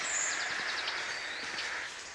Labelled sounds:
Radde's Warbler (Phylloscopus schwarzi)
- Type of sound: call
- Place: Héliport CROSS Gris Nez (near Audinghen), Pas-de-Calais, Hauts-de-France, France
- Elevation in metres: 50
- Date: 2021-10-16 08:00